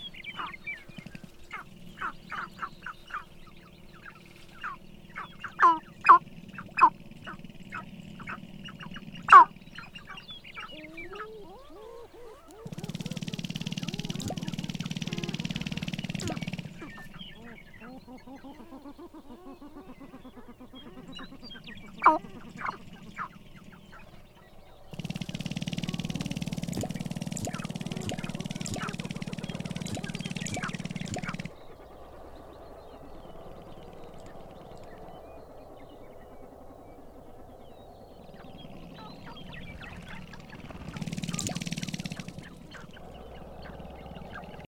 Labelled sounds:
Sharp-tailed Grouse (Tympanuchus phasianellus)